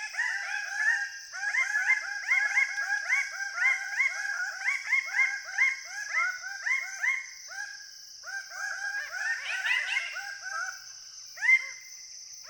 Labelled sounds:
Red Bird-of-paradise (Paradisaea rubra)
- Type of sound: song